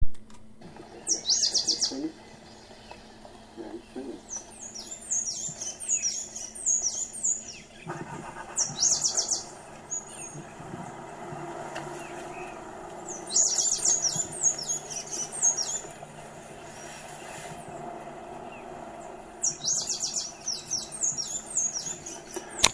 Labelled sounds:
Fulvous-headed Brushfinch (Atlapetes fulviceps)
- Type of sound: song
- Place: Calilegua National Park at sign, Argentina
- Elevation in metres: 1700
- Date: 2007-11-26 07:14
- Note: competing with a Sayaca Tanager, and the tour bus 'calling' for me to get in and going